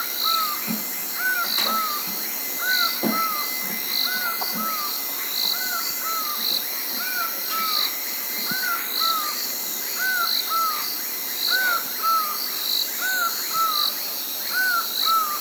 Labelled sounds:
Laughing Falcon (Herpetotheres cachinnans)
- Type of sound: song
- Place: Mana Dulce, Cundinamarca, Colombia
- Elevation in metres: 380
- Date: 2020-04-06 17:30